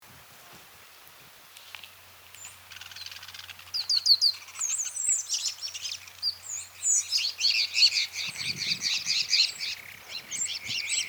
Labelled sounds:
Abert's Towhee (Melozone aberti)
- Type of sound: call
- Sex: female, male
- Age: adult
- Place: Palo Verde Ecological Reserve-Phase 3A, Blythe, Riverside County, California, United States
- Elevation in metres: 90
- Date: 2020-04-06 09:30
- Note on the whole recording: Two pairs apparently having an aggressive interaction at a presumed territory boundary, about 20m away in mesquite bosque